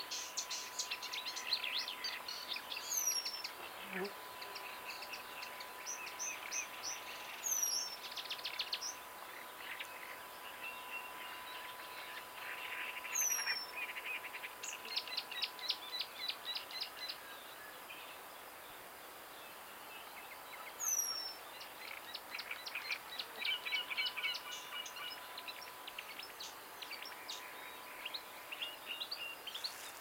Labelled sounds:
Eurasian Penduline Tit (Remiz pendulinus)
- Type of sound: call
- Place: Dubrava, Brescki rajon, Brest Region, Belarus
- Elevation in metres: 160
- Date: 2023-05-31 09:27